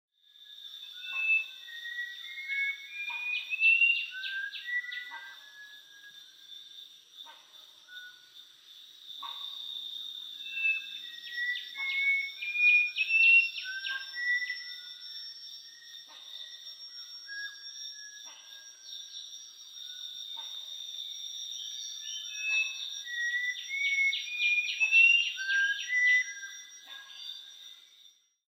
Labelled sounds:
Sooty-capped Babbler (Malacopteron affine)